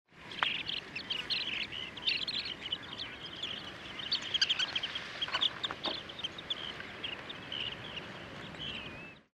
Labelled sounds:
Curlew Sandpiper (Calidris ferruginea)
- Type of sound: call
- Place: Bundala Ramsar Wetland, Sri Lanka
- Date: 2016-03-27 10:00